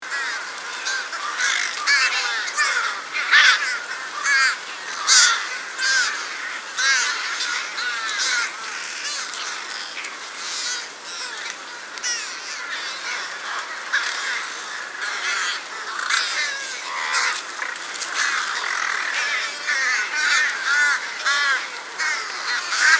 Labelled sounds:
American Crow (Corvus brachyrhynchos)
- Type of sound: call
- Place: Powderhorn Park, Minneapolis, Hennepin, Minnesota, United States
- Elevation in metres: 260
- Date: 2014-01-17 00:41